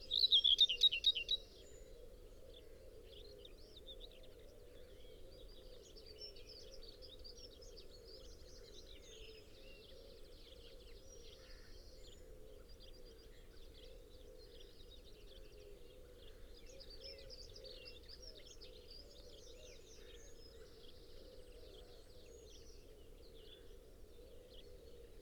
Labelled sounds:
Common Whitethroat (Curruca communis)